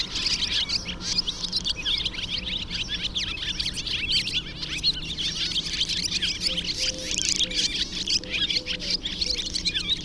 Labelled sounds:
Barn Swallow (Hirundo rustica)
- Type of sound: call, song
- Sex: female, male
- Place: Ryedale District (near Helperthorpe), North Yorkshire, England, United Kingdom
- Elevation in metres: 80
- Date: 2011-08-21 07:27
- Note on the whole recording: Swallow song and calls ... not filtered ... parabolic ... small flock ... background noise